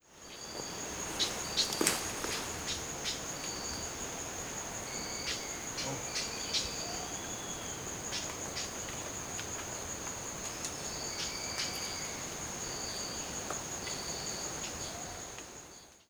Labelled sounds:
Wedge-billed Woodcreeper (Glyphorynchus spirurus)
- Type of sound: call
- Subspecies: spirurus
- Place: Brownsberg, Suriname
- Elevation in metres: 480
- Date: 2023-03-04 10:00